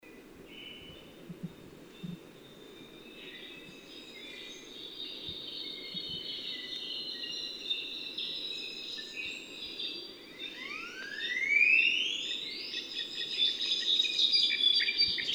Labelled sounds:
Brown-backed Solitaire (Myadestes occidentalis)
- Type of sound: song
- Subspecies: oberholseri
- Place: Campamento El Triunfo, Chiapas, Mexico
- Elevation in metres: 1900
- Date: 2015-03-25 05:57
- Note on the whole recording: excerpted from dawn chorus recording; interval shortened at 0:30